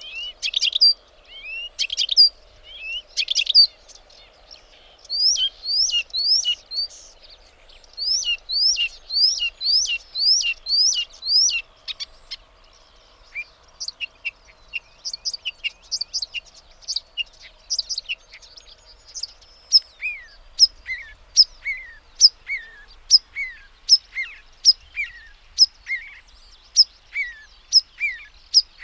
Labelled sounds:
Blyth's Reed Warbler (Acrocephalus dumetorum)
- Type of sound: song